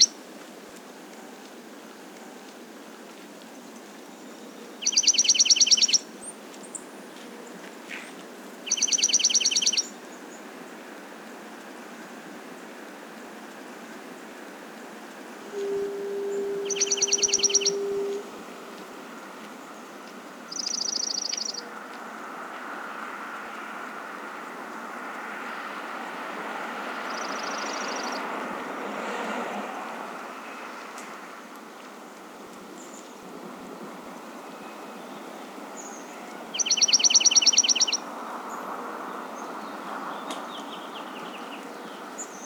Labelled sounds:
Dark-eyed Junco (Junco hyemalis)
- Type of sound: song